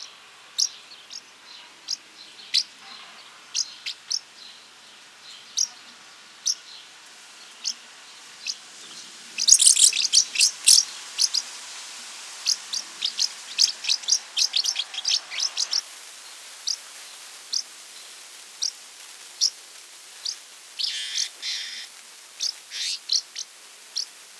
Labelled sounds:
Common House Martin (Delichon urbicum)